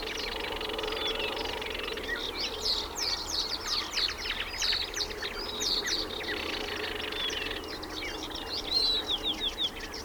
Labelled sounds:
Sedge Warbler (Acrocephalus schoenobaenus)
- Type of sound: song